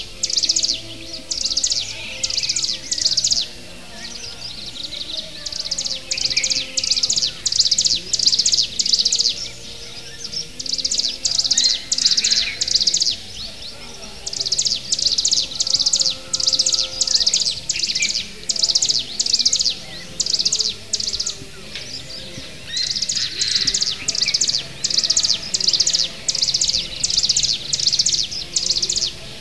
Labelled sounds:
Burmese Prinia (Prinia cooki)
- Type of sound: song
- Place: near Kalaw, Myanmar
- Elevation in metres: 1300
- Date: 2019-02-19 07:47
- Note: Tried to filter out a bit of the annoying music